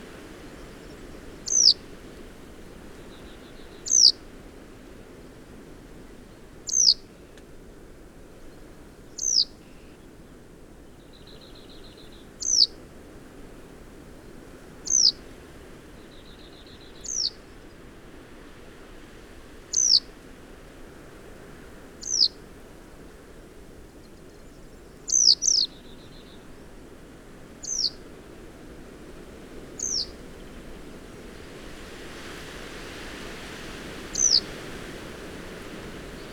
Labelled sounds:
Western Yellow Wagtail (Motacilla flava)
- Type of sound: call